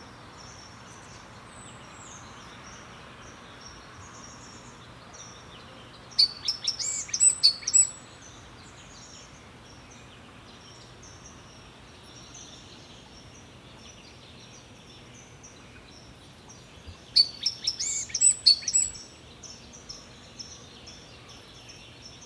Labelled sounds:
Song Sparrow (Melospiza melodia)
- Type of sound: song